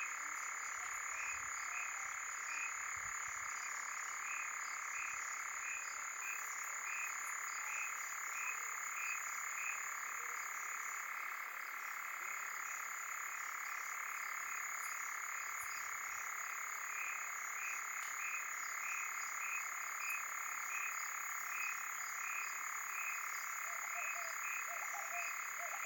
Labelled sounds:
Long-tailed Nightjar (Caprimulgus climacurus)
- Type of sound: song